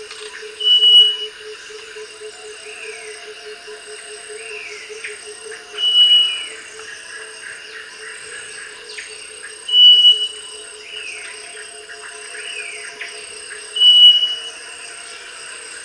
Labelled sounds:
Blackcap Illadopsis (Illadopsis cleaveri)
- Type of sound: song